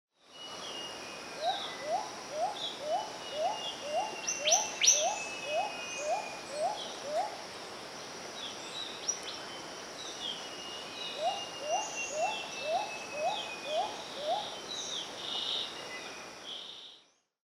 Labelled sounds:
Amboyna Cuckoo-Dove (Macropygia amboinensis)
- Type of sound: song
- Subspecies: cinereiceps
- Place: Trauna Gap, Western Highlands Province, Papua New Guinea
- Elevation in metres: 1650
- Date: 2013-11-16 07:15